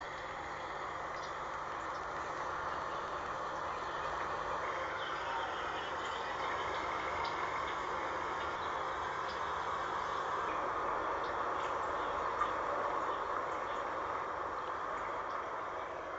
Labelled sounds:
Myrtle Warbler (Setophaga coronata)
- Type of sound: call, "tchik"
- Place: United States Whiteville, Columbus, North Carolina, United States
- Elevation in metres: 20
- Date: 2000-10-20 07:30